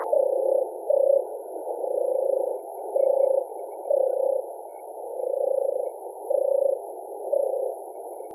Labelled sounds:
European Turtle Dove (Streptopelia turtur)
- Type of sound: song
- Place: Spiere-Helkijn, West Flanders, Flanders, Belgium
- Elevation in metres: 10
- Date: 2014-06-26 09:00